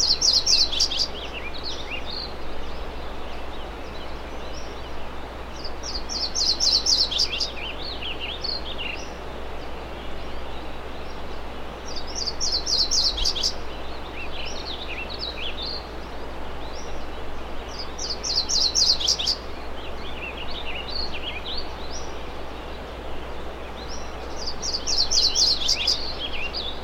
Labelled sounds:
MacGillivray's Warbler (Geothlypis tolmiei)
- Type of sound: song